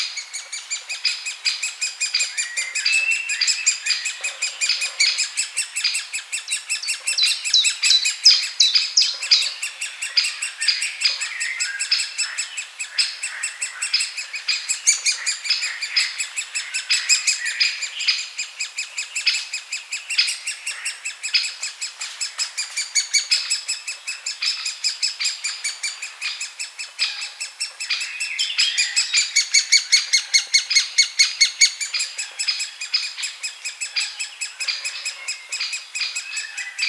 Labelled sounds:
Great Spotted Woodpecker (Dendrocopos major)
- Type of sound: begging call
- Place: Zommange, Moselle, Grand Est, France
- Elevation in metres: 220
- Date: 2017-06-04 18:00